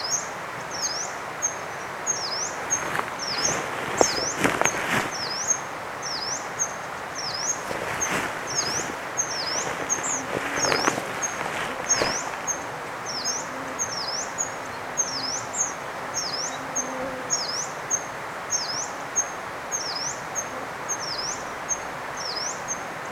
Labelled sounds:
Olive-backed Pipit (Anthus hodgsoni)
- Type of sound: alarm call